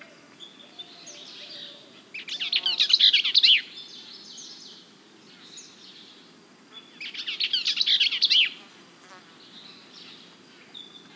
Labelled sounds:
Bell's Vireo (Vireo bellii)
- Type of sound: song
- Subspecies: arizonae
- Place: Havasu National Wildlife Refuge (near Topock), Mohave, Arizona, United States
- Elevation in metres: 140
- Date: 2014-07-27 06:10
- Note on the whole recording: High pass filter ran and amplified. Habitat creation site with plantings of arrow weed, mesquite, and cottonwood/willows. Singing from mesquite/arroweed patch. Other Bell's Vireo singing in the background